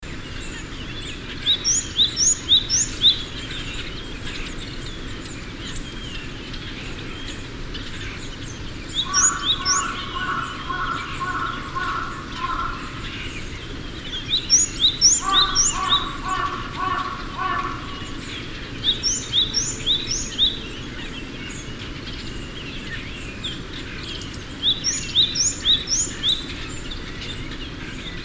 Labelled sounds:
Japanese Tit (Parus minor)
- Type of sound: call, song
- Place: Chino, Nagano Prefecture, Japan
- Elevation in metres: 2200
- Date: 2008-02-22 06:30